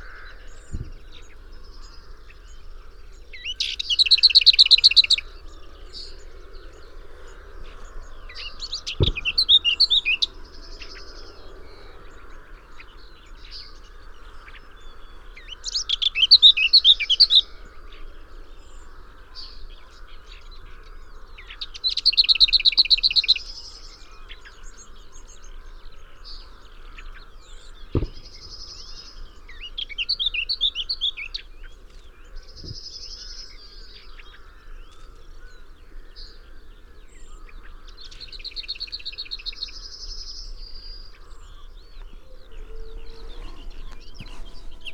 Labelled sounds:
Lesser Whitethroat (Curruca curruca)
- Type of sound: song